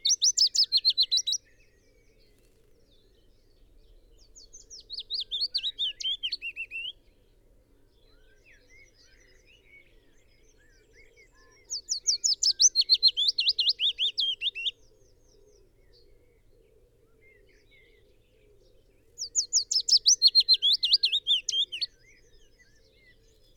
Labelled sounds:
Willow Warbler (Phylloscopus trochilus)
- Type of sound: song